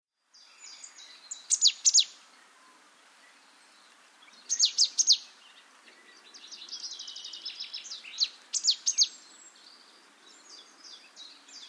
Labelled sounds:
Marsh Tit (Poecile palustris)
- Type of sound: call
- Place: Zeedennen z, Meijendel, Wassenaar, ZH, Netherlands
- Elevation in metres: 6
- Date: 2012-04-09 09:00
- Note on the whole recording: Single bird while foraging. Edge of open Pinus/Quercus wood. Recording distance 5-10m. [52.122, 4.337]